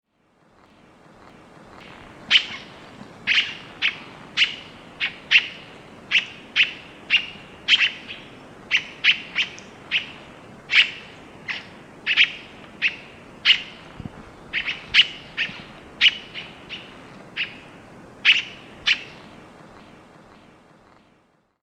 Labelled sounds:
Scarlet-throated Tanager (Compsothraupis loricata)
- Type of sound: call?
- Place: Eliseu Martins - Piauí State, Brazil
- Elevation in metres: 258
- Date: 2010-08-03 17:33